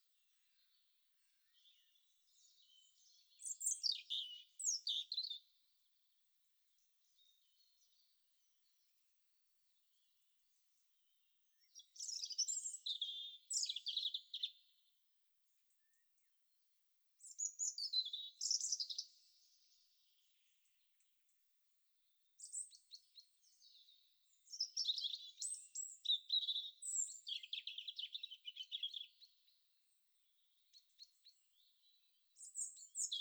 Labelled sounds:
European Robin (Erithacus rubecula)
- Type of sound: dawn song